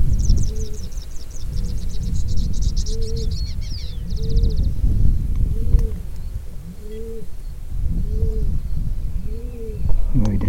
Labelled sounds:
Greater Yellow Finch (Sicalis auriventris)
- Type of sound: song